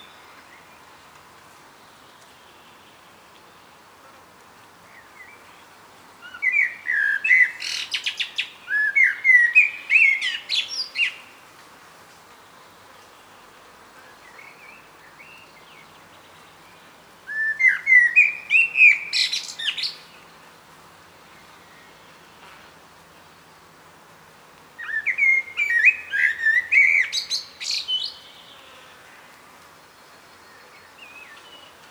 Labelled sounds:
Common Blackbird (Turdus merula)
- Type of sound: song